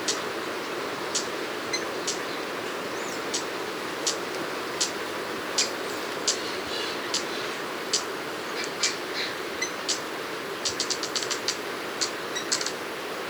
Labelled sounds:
Diamantina Sabrewing (Campylopterus diamantinensis)
- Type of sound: call